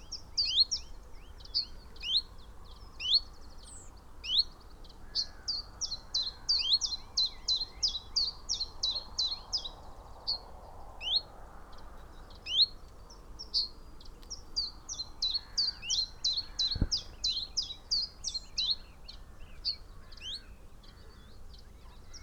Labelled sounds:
Common Chiffchaff (Phylloscopus collybita)